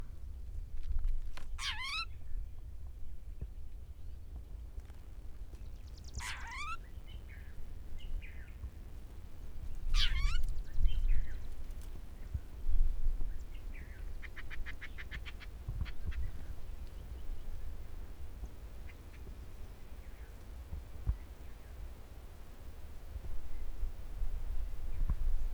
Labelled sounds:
Spotted Towhee (Pipilo maculatus)
- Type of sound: call
- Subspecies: socorroensis
- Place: Isla Socorro -- Volcán Everman, Mexico
- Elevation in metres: 950
- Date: 2024-02-08 12:00